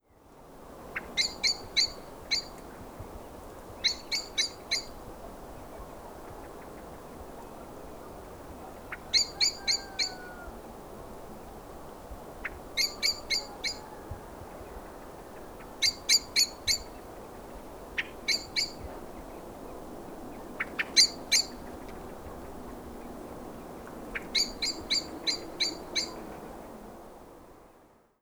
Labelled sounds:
Common Blackbird (Turdus merula)
- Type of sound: call, Tek-tek call
- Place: Vega de Granada (near Güejar Sierra), Granada, Andalucía, Spain
- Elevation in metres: 1000
- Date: 2024-01-16 8:10